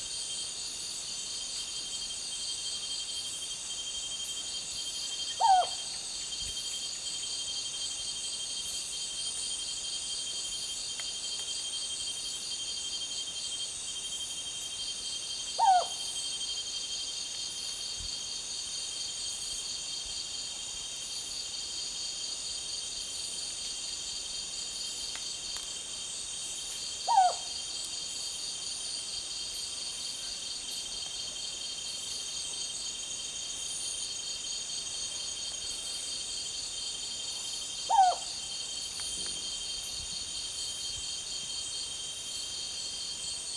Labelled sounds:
Collared Scops Owl (Otus lettia)